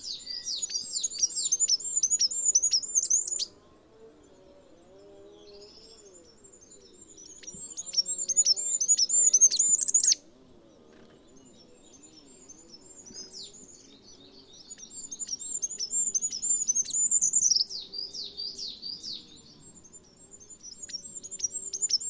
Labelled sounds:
Goldcrest (Regulus regulus)
- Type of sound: song